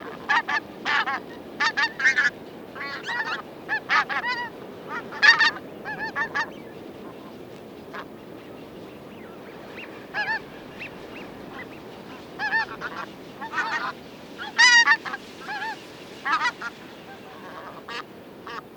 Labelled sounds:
Pink-footed Goose (Anser brachyrhynchus)
- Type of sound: flight call
- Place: East Chevington, Northumberland, England, United Kingdom
- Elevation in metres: 0
- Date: 2004-01-03 07:30
- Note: flight call individual; unmodified recording